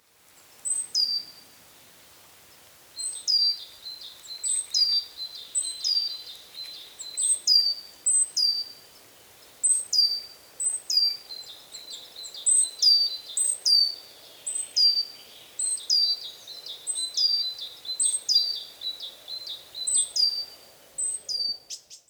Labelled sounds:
Great Tit (Parus major)
- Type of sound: call, song
- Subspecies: major
- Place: Bois de Ban, Péron, Ain, France
- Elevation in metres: 480
- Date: 2014-03-20 10:45
- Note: Call (alarm?) by one bird, song in background by another; probably a pair